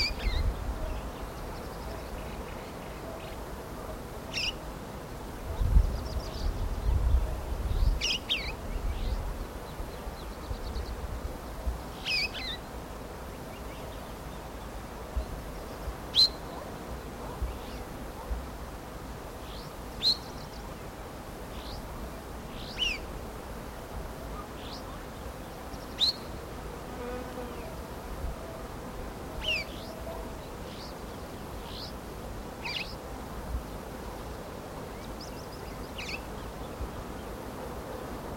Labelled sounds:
Streaked Rosefinch (Carpodacus rubicilloides)
- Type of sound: call